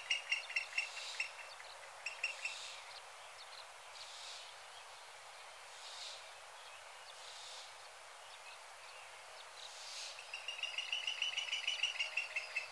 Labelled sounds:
American Barn Owl (Tyto furcata)
- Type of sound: begging call